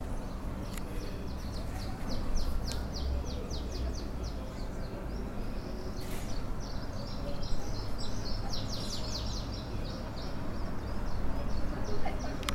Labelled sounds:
Atlantic Canary (Serinus canaria)
- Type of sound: song
- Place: Santa Cruz de Tenerife, Tenerife, Canary Islands, Spain
- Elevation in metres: 70
- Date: 2021-12-19 18:00